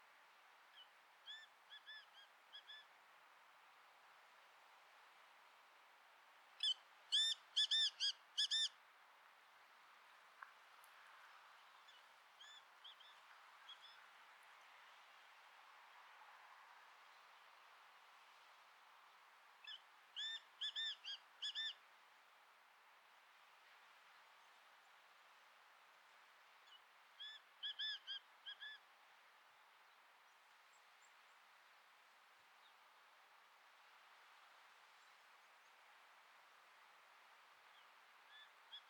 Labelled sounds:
Black Francolin (Francolinus francolinus)
- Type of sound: call